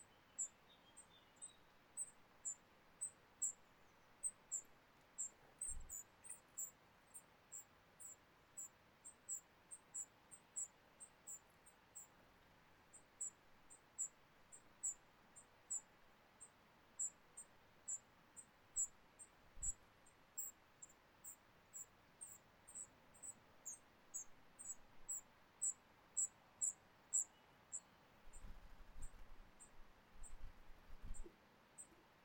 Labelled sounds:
Spotted Flycatcher (Muscicapa striata)